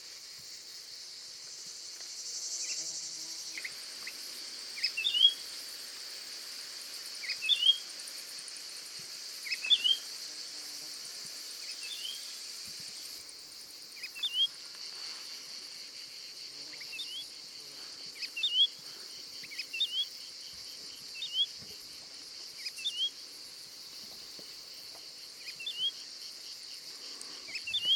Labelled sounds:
Woodlark (Lullula arborea)